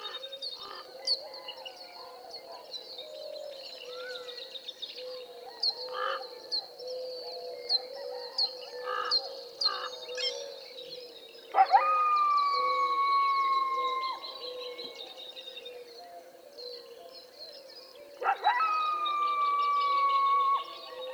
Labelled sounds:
Northern Raven (Corvus corax)
- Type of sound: call